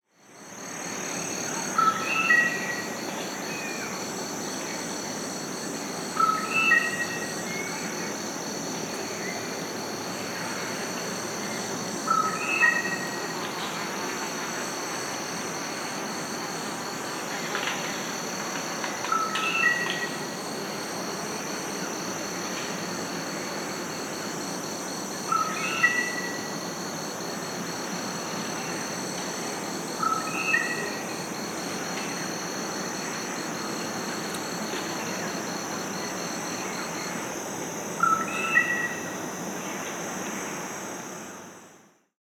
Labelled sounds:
Rufous Treepie (Dendrocitta vagabunda)
- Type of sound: song
- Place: Bardiya National Park, Bardiya, Lumbini Province, Nepal
- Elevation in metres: 170
- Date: 2023-02-25 17:00